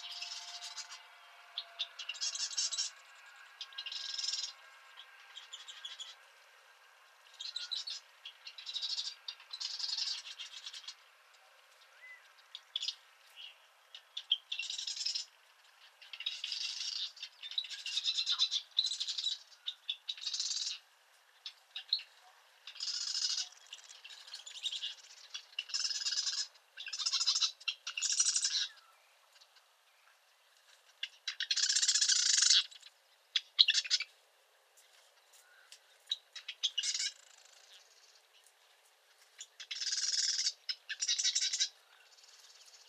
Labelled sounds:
Marsh Wren (Cistothorus palustris)
- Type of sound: song